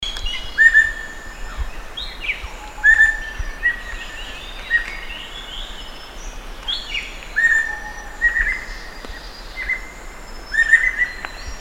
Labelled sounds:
Lesser Necklaced Laughingthrush (Garrulax monileger)
- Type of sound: call
- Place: Lingmethang, Mongar, Bhutan
- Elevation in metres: 950
- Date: 2019-04-01 07:00